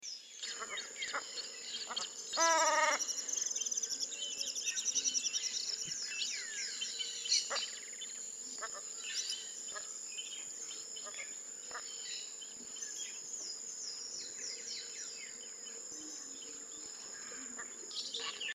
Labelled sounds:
Orinoco Goose (Neochen jubata)
- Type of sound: call
- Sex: female, male
- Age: adult
- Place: Barba Azul Nature Reserve, Beni, Bolivia
- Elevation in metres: 150
- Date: 2021-11-16 07:35
- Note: pair in flight calling, one giving a loud call, the other little grunts (no whistles)